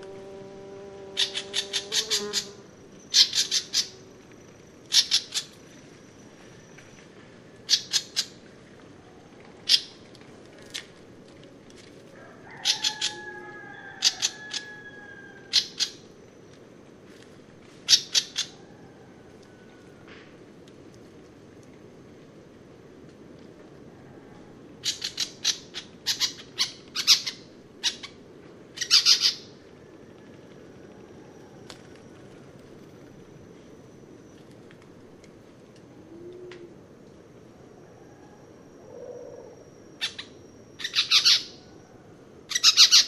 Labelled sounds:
Rarotonga Monarch (Pomarea dimidiata)
- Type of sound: call